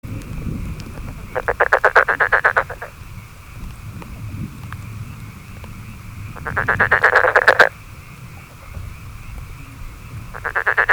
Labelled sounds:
Dark-Spotted Frog (Pelophylax nigromaculatus)
- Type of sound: advertisement call
- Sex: male
- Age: adult
- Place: Lebedinoye, Khasanskiy rayon, Primorskiy kray, Russian Federation
- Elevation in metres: 0
- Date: 2015-05-27 20:30